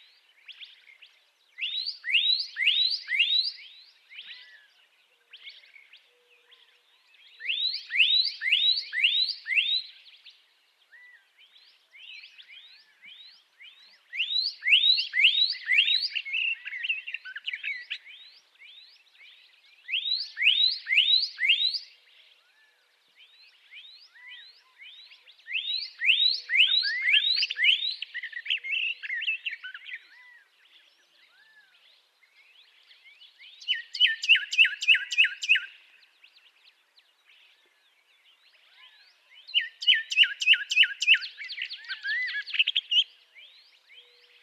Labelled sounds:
Pyrrhuloxia (Cardinalis sinuatus)
- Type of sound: song